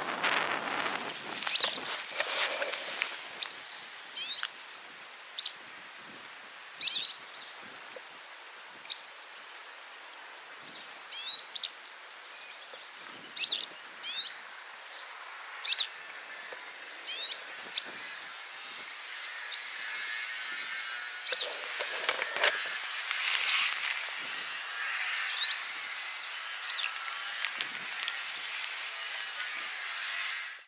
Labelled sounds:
Western Yellow Wagtail (Motacilla flava)
- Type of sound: call